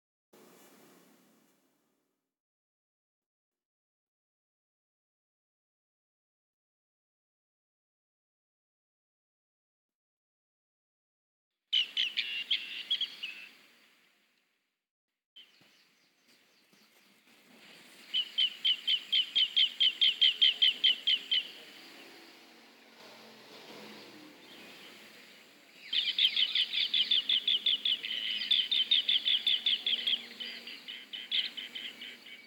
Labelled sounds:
Asian Green Bee-eater (Merops orientalis)
- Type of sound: song
- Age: adult
- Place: Payyavoor, Kannur, Kerala, India
- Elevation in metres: 80
- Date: 2024-03-12 14:00